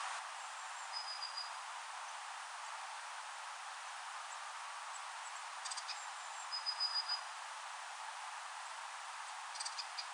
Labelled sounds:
Eurasian Blue Tit (Cyanistes caeruleus)
- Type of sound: call
- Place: Siebentischwald, Augsburg, Bavarian Swabia, Bavaria(negra I), Germany
- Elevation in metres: 500
- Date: 2016-01-17 12:00
- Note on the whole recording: -- in mixed forest -- sound was trapped